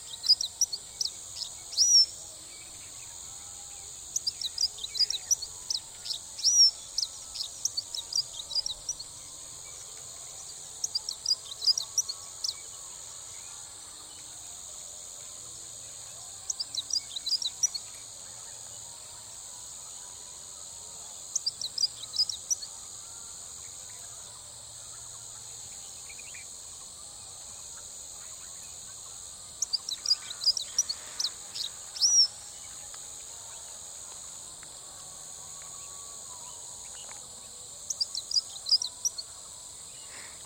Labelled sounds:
Bengal Bush Lark (Mirafra assamica)
- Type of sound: song